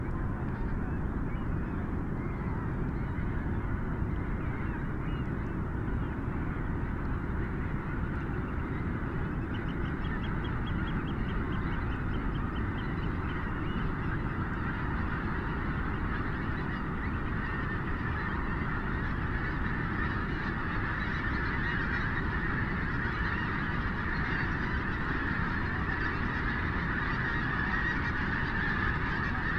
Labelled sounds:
Pink-footed Goose (Anser brachyrhynchus)
- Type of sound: call, flight call
- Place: Budle Farm Campsite, Northumberland, England, United Kingdom
- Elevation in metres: 0
- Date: 2023-11-05 17:02